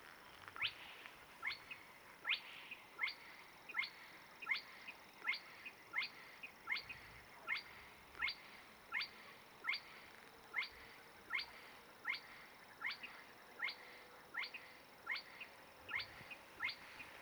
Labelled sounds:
Spotted Crake (Porzana porzana)
- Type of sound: song
- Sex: male
- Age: adult
- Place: Gmina Wolin (near Rozwarowo), Kamień County, West Pomeranian Voivodeship, Poland
- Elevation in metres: 0
- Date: 2023-05-20 23:00